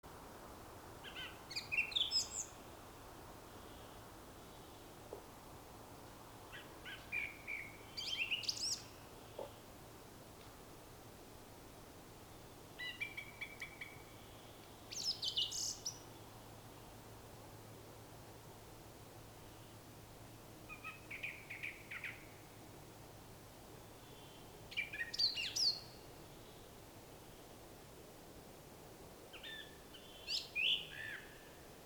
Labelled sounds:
Song Thrush (Turdus philomelos)
- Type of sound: song
- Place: Surgutsky District, Khanty-Mansiyskiy avtonomnyy okrug, Russian Federation
- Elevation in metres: 70
- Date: 2018-05-28 18:30